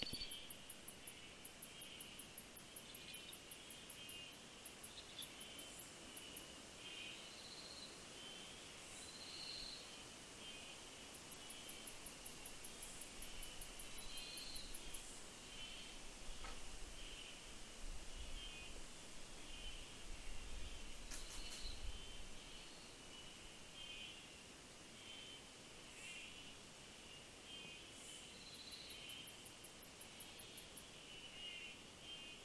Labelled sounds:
Rufous Owl (Ninox rufa)
- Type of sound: begging call
- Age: nestling
- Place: Atherton Tablelands Birdwatchers' Cabin (near Wondecla), Tablelands Regional, Queensland, Australia
- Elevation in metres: 1000
- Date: 2020-02-29 20:30
- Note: No modification. Two fledglings calling in the forest